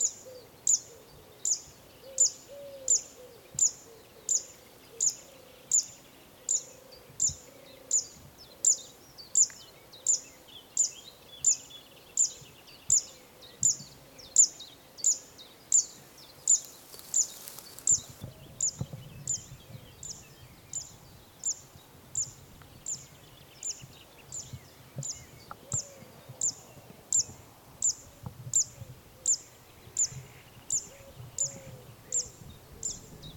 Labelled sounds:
Zitting Cisticola (Cisticola juncidis)
- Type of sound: song